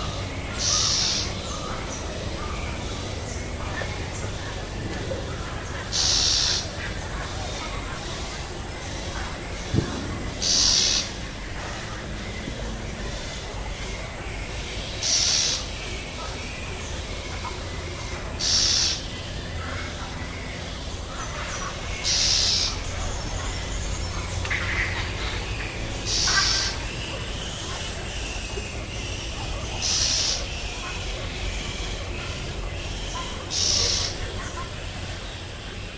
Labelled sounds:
Blyth's Reed Warbler (Acrocephalus dumetorum)
- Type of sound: alarm call